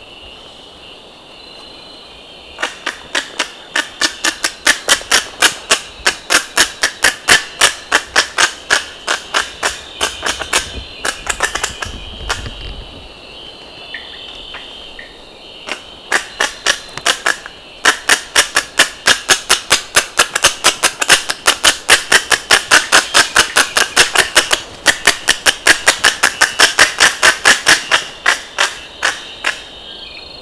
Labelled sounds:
Oilbird (Steatornis caripensis)